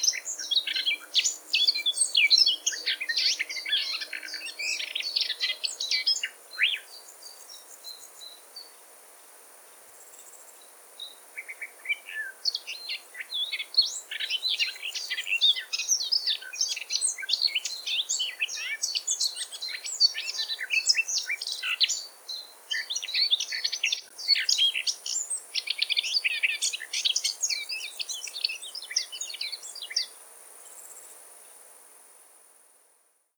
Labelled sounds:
Garden Warbler (Sylvia borin)
- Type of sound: song